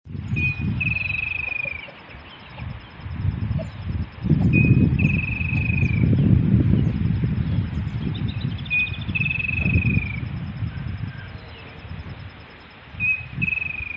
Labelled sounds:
Striped Kingfisher (Halcyon chelicuti)
- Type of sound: song
- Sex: male
- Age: adult
- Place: Mandegee farm, oloitoktok, Kenya
- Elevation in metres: 1500
- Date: 2021-11-01 18:15
- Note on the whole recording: presumed to be a male calling on top of an electric pole